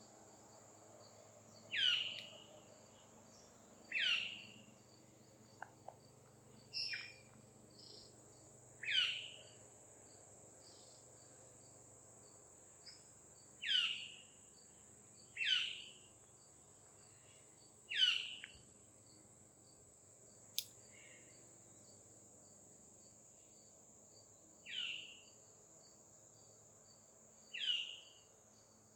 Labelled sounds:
Australasian Figbird (Sphecotheres vieilloti)
- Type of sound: call
- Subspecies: flaviventris
- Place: Black Mountain Road, Kuranda, Australia
- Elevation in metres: 340
- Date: 2019-12-30 17:08